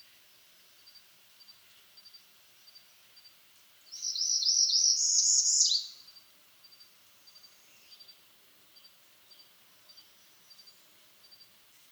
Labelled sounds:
Northern Parula (Setophaga americana)
- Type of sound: song